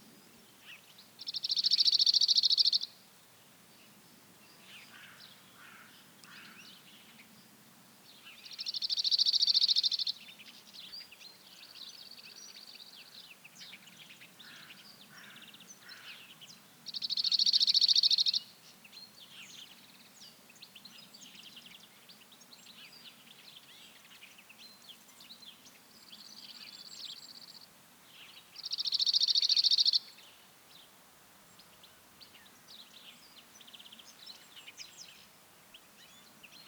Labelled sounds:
Cirl Bunting (Emberiza cirlus)
- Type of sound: song